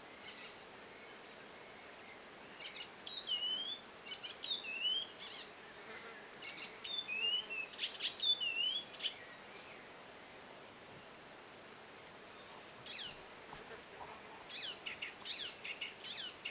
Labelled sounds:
Icterine Warbler (Hippolais icterina)
- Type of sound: song